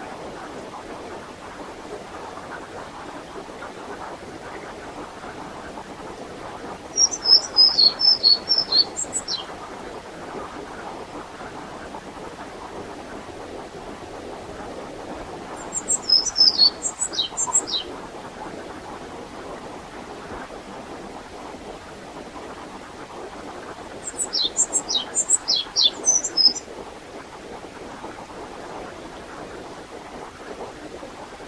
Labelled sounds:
Semicollared Flycatcher (Ficedula semitorquata)